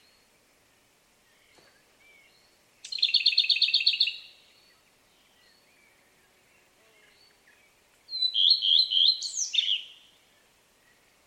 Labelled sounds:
Common Redstart (Phoenicurus phoenicurus)
- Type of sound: song